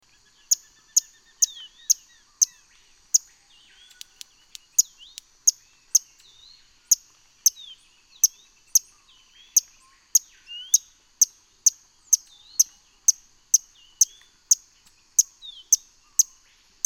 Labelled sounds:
Yellow-browed Tody-Flycatcher (Todirostrum chrysocrotaphum)
- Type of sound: song
- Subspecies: guttatum
- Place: Yasuní Research Station, Parque Nacional Yasuní, Orellana, Ecuador
- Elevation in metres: 250
- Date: 2011-01-08 08:10
- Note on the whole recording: recorded from the canopy tower; note the bills snaps near the begining of the cut and towards the end, given as the bird flew from one perch to another